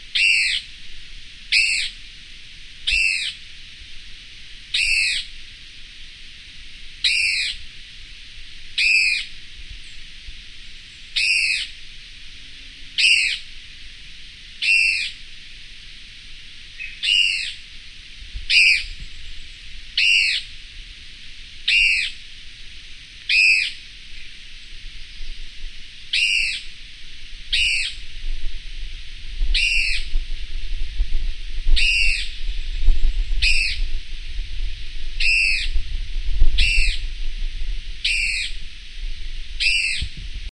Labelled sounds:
Tufted Antshrike (Mackenziaena severa)
- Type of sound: alarm call